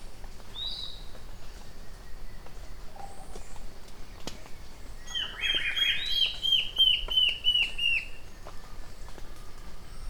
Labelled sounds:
Black-faced Antbird (Myrmoborus myotherinus)
- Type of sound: song